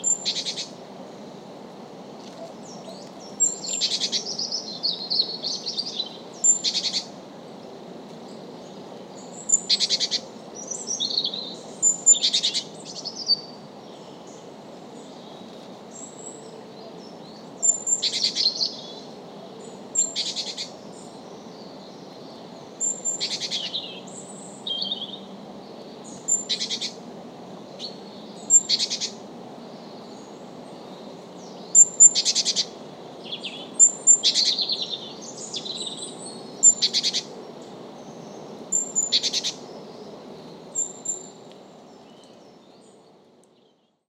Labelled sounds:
Great Tit (Parus major)
- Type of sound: alarm call